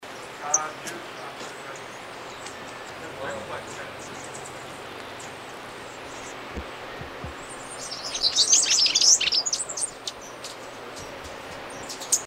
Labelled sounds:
Yellow-thighed Brushfinch (Atlapetes tibialis)
- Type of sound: call, song
- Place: Sevegre Lodge, San Gerardo de Dota, Costa Rica
- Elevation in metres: 1200
- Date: 2012-06-30
- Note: three birds moving together